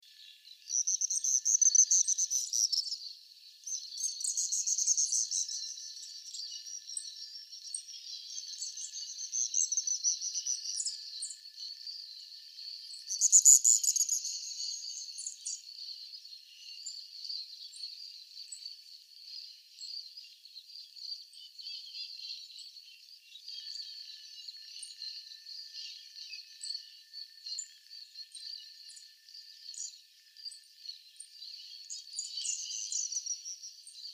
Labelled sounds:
Andean Swift (Aeronautes andecolus)
- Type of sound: call
- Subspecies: andecolus
- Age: adult
- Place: Reserva Paraba Frente Roja (Armonia), Departamento de Cochabamba, Bolivia
- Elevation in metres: 1500
- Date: 2021-11-22 07:51
- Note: small group calling while foraging low